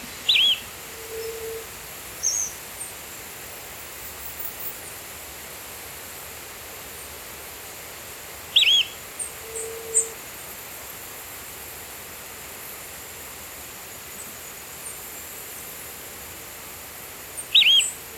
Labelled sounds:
Small-billed Elaenia (Elaenia parvirostris)
- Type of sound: call
- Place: Serra do Mato Grosso, Saquarema, Rio de Janeiro, Brazil
- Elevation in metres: 80
- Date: 2022-02-02 14:25